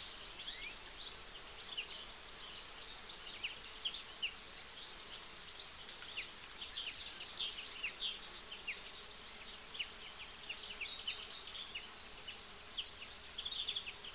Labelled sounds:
European Greenfinch (Chloris chloris)
- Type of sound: call